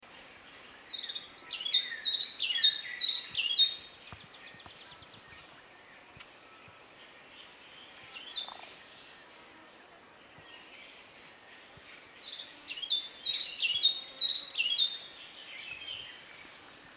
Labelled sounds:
White-browed Crombec (Sylvietta leucophrys)
- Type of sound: song
- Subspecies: leucophrys
- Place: Aberdare Forest, Nyeri County, Kenya
- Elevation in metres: 2500
- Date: 2021-11-10 08:30